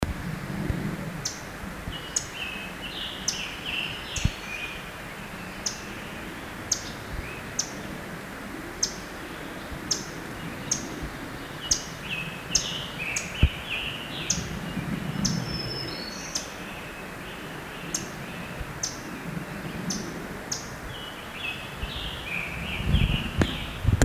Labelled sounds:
Worm-eating Warbler (Helmitheros vermivorum)
- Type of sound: alarm call
- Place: Trout Brook Valley Conservation Area, Easton, Fairfield County, Connecticut, United States
- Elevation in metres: 100
- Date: 2017-05-14 07:30
- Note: Unmodified recording. Mixed pine/deciduous forest in known breeding area for this species